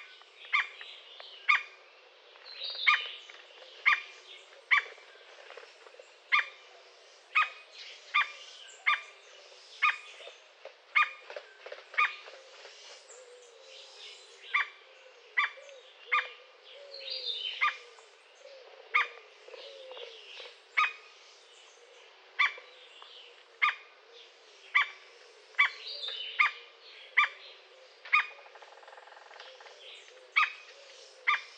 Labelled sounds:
Puerto Rican Woodpecker (Melanerpes portoricensis)
- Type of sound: call